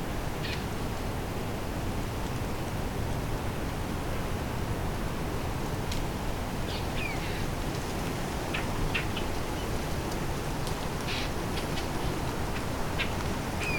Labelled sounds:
Nauru Reed Warbler (Acrocephalus rehsei)
- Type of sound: call